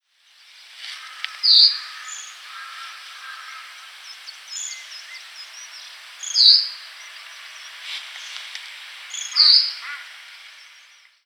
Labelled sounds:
Blue Whistling Thrush (Myophonus caeruleus)
- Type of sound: call
- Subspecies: temminckii
- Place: Tarkeghyang (near Helambu), Bagmati, Central Region, Nepal
- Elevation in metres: 2750
- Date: 2023-04-01 08:17